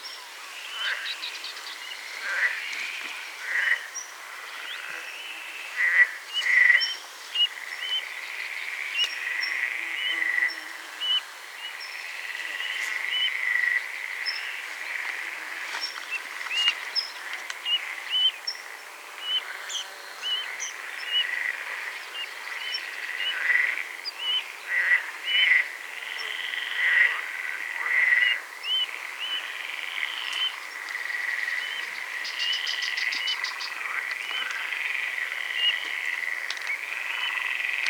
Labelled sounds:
Western Osprey (Pandion haliaetus)